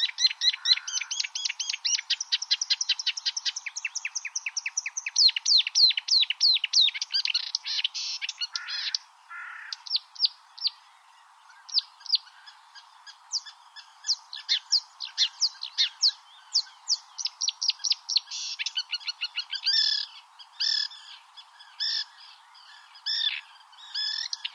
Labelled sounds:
Marsh Warbler (Acrocephalus palustris)
- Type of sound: song